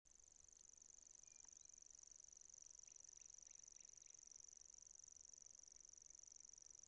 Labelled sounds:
Common Grasshopper Warbler (Locustella naevia)
- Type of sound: song
- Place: Nyköping--Brandholmen, Sweden
- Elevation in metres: 0
- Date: 2019-05-29 22:20